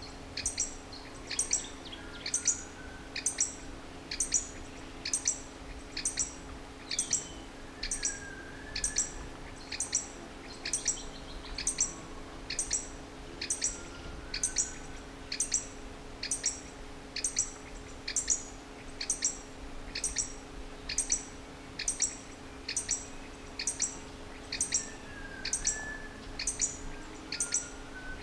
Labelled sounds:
Lesser Violetear (Colibri cyanotus)
- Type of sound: song